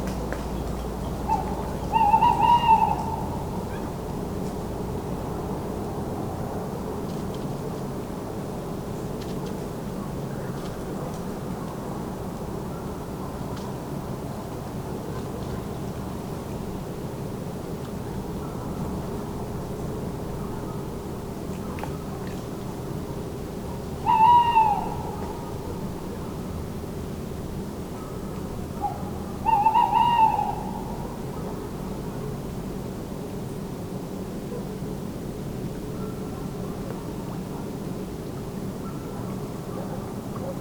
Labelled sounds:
Tawny Owl (Strix aluco)